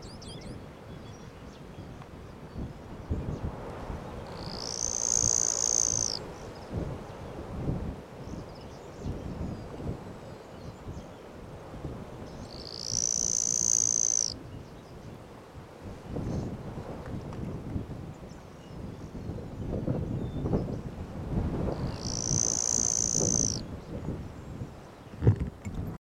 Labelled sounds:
Bay-capped Wren-Spinetail (Spartonoica maluroides)
- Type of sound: song